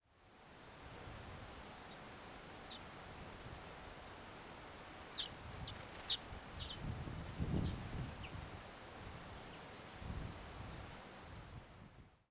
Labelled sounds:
Lesser Redpoll (Acanthis cabaret)
- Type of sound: flight call
- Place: Schlappinerjoch, Gargellen, Bez. Bludenz, Vorarlberg, Austria
- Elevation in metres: 2200
- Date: 2021-10-25 11:30